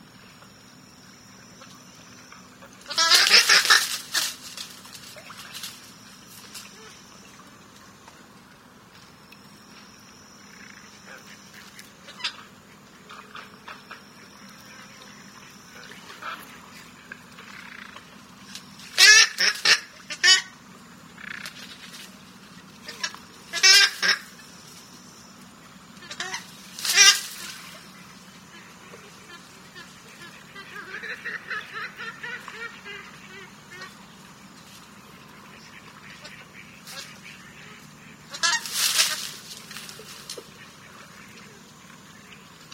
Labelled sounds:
Western Swamphen (Porphyrio porphyrio)
- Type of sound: call